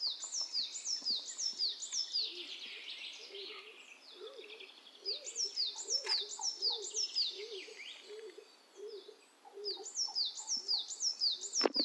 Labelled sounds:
Stock Dove (Columba oenas)
- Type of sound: song
- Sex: male
- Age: adult
- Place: Neustadt bei Coburg, Oberfranken, Bayern, Germany
- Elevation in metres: 340
- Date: 2022-03-27 10:30